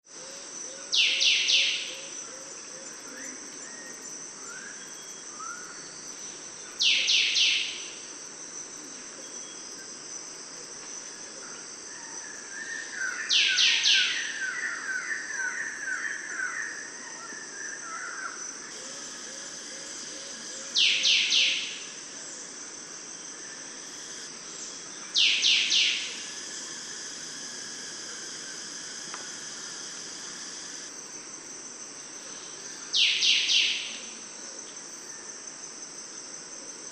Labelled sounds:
Sooty Thicket Fantail (Rhipidura threnothorax)
- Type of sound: song
- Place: Nimbokrang, Papua, New Guinea, Indonesia
- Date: 2009-07-15